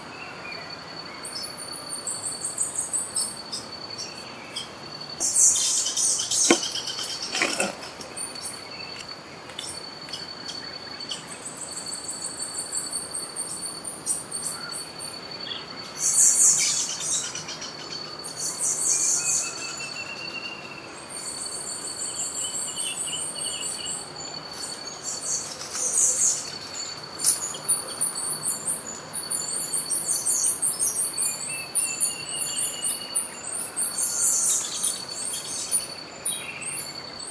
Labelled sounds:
Grey-headed Tanager (Eucometis penicillata)